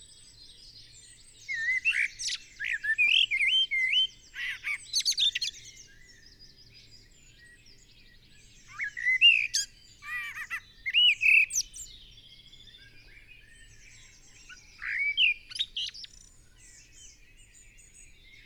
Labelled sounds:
Common Blackbird (Turdus merula)
- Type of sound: song